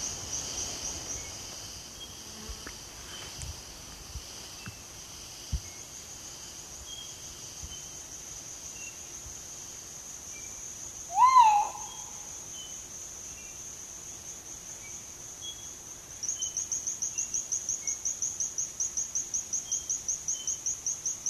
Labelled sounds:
Trumpet Manucode (Phonygammus keraudrenii)
- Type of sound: call